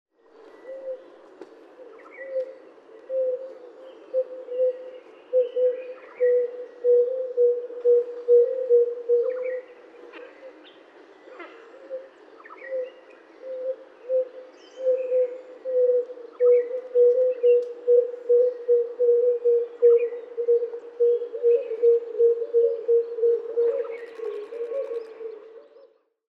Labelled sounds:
Blue-spotted Wood Dove (Turtur afer)
- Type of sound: song
- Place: Bishangari area, Lake Langano, Ethiopia
- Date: 2015-12-08 11:30